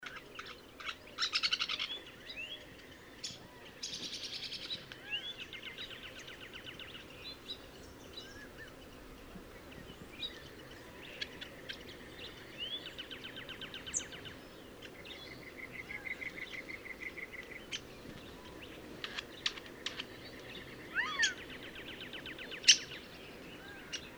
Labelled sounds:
Ladder-backed Woodpecker (Dryobates scalaris)
- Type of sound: call
- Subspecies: cactophilus
- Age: juvenile
- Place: Portal, Arizona, United States
- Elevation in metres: 1400
- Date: 2015-05-14 05:48
- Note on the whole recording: recently-fledged family group of four; not sure who is doing what, but whinny and rattle at start sounds like juvenile, that at 0:57 and 1:56 (best quality recording) an adult